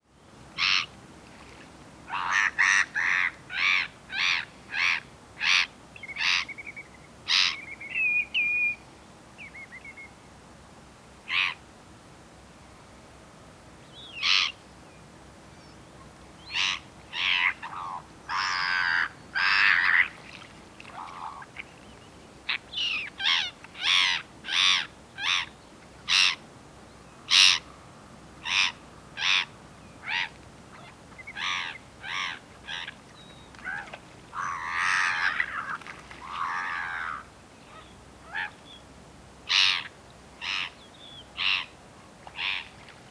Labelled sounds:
Black-headed Gull (Chroicocephalus ridibundus)
- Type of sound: call
- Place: Santa Maria (near Tavira), Tavira, Faro, Portugal
- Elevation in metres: 0
- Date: 2019-12-04 11:24